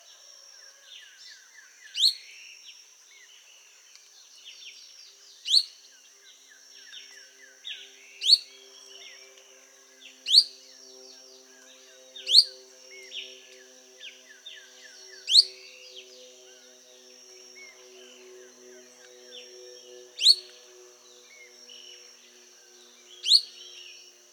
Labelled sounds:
Yellow-olive Flatbill (Tolmomyias sulphurescens)
- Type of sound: call